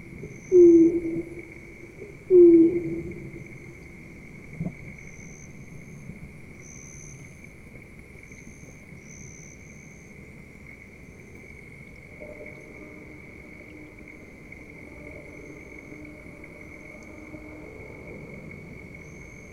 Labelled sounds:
Japanese Night Heron (Gorsachius goisagi)
- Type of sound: song